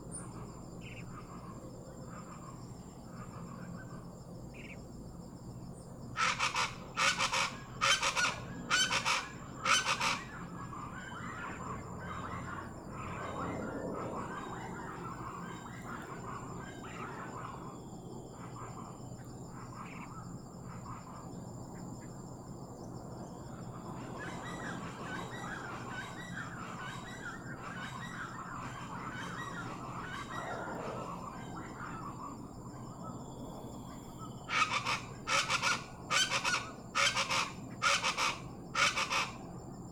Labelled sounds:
Plain Chachalaca (Ortalis vetula)
- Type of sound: call